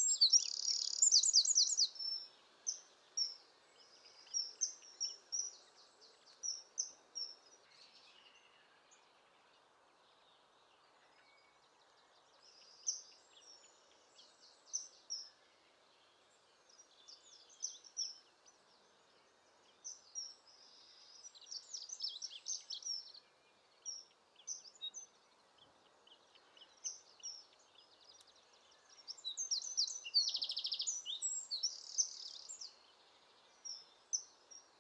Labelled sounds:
Common Kingfisher (Alcedo atthis)